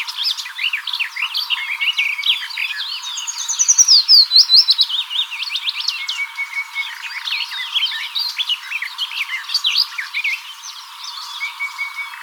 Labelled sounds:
Barred Warbler (Curruca nisoria)
- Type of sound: song